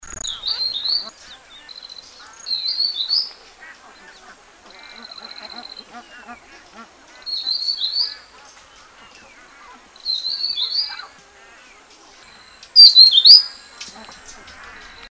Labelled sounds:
Grey-headed Canary-flycatcher (Culicicapa ceylonensis)
- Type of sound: call, song
- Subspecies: calochrysea
- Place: India Kaziranga National Park, Assam, India
- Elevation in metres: 90
- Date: 2012-11-24 09:00